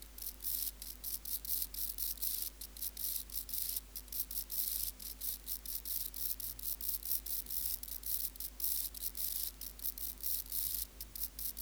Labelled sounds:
Chorthippus karelini
- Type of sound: courtship song